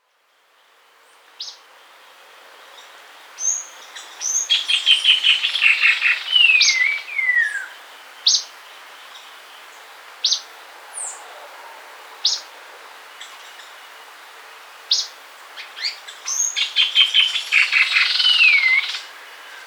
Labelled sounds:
Black-winged Saltator (Saltator atripennis)
- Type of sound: song
- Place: Bremen-Cuchillas, Vereda Cruces, Filandia, Quindío, Colombia
- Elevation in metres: 1890
- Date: 2009-03-12 17:43
- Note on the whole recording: OHM051B_2442